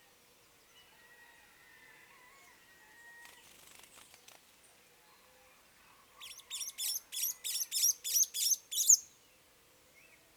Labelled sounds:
Lesser Antillean Bullfinch (Loxigilla noctis)
- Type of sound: song